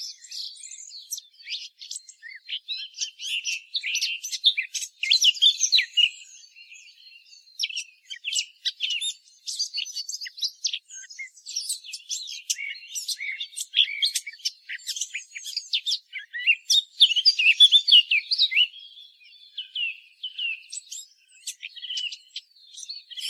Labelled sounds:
Eurasian Blackcap (Sylvia atricapilla)
- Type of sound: song